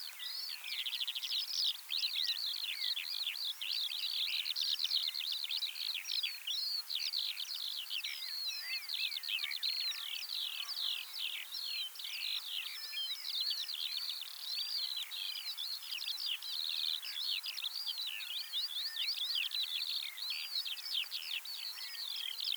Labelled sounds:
Eurasian Skylark (Alauda arvensis)
- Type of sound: song